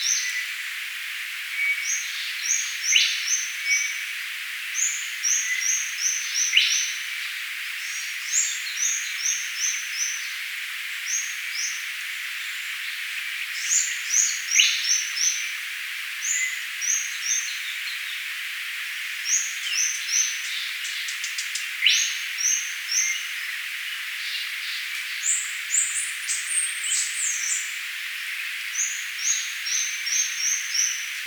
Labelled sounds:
Grey Cuckooshrike (Ceblepyris caesius)
- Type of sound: call